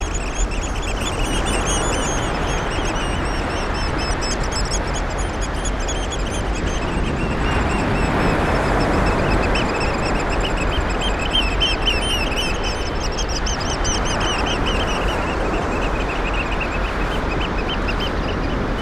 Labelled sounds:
Eurasian Oystercatcher (Haematopus ostralegus)
- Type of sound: call
- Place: Biggekerke, Veere, Zeeland, Netherlands
- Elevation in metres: 0
- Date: 2018-07-04 21:00
- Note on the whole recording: 4 birds on the beach